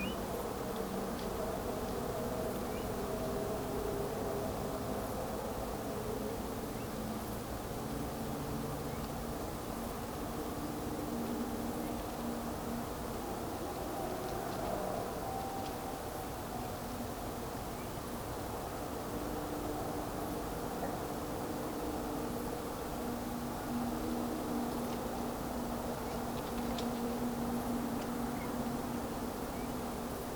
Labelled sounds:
Eurasian Stone-curlew (Burhinus oedicnemus)